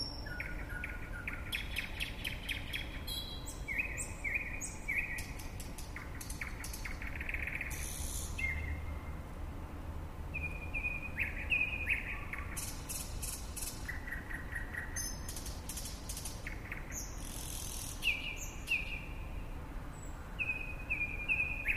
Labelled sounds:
Thrush Nightingale (Luscinia luscinia)
- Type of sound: song